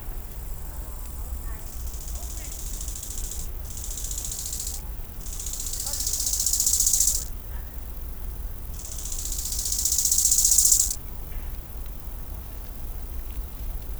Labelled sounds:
Chorthippus biguttulus
- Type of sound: courtship song